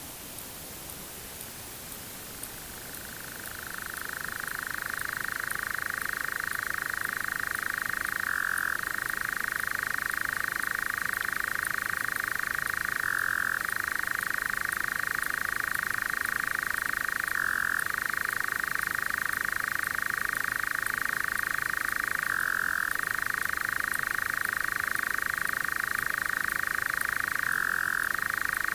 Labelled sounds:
European Nightjar (Caprimulgus europaeus)
- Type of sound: song
- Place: Verín (near Queirugás), Ourense, Galicia, Spain
- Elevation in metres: 480
- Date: 2021-06-25 02:00